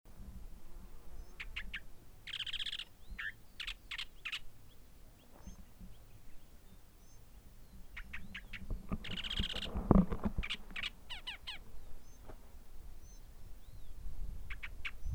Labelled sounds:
Brown-backed Mockingbird (Mimus dorsalis)
- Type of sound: song
- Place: Rio Seco, Yavi, Jujuy, Argentina
- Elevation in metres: 3500
- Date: 2012-02-14 13:00